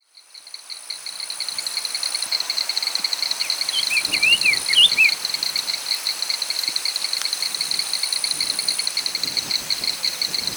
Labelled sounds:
Black-faced Tanager (Schistochlamys melanopis)
- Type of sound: song
- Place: Savane Beauséjour, Montsinéry-Tonnegrande, French Guiana
- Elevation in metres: 10
- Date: 2020-02-17 18:00